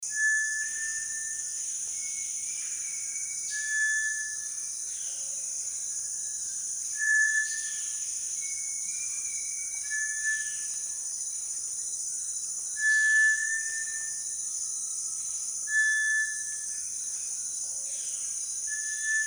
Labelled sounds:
Cinereous Tinamou (Crypturellus cinereus)
- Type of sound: song
- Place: Tambopata, Tambopata, Madre de Dios, Peru
- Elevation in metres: 240
- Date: 2019-04-02 06:00
- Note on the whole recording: AA42 I could use some help identifying species in a series of soundscape recordings I made at Las Piedras Amazon Center in April 2019. These are recorded with a Double MidSide rig left out overnight, unattended. I only know some of the more common species like Pihas and Macaws so any help is appreciated